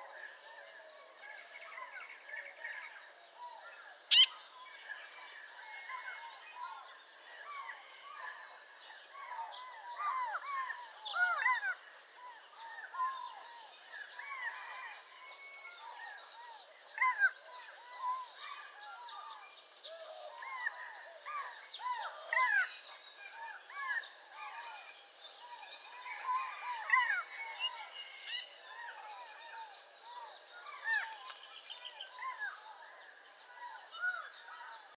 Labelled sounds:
Sinaloa Crow (Corvus sinaloae)
- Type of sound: call